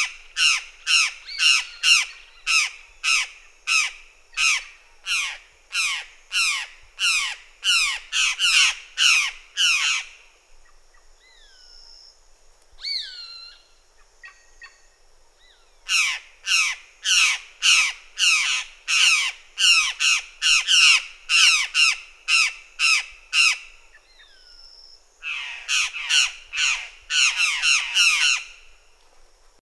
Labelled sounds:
Curl-crested Jay (Cyanocorax cristatellus)
- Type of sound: canto